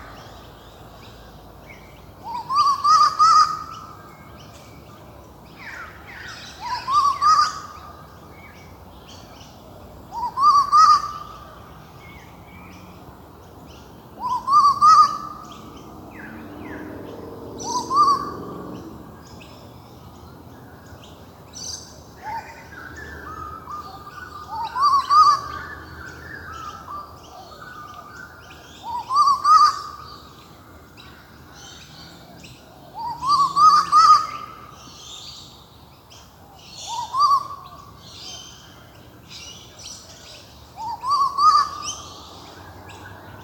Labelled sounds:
Pacific Koel (Eudynamys orientalis)
- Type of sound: call